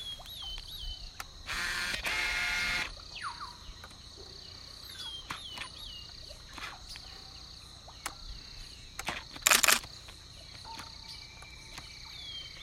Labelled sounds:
Chestnut-crowned Becard (Pachyramphus castaneus)
- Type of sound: song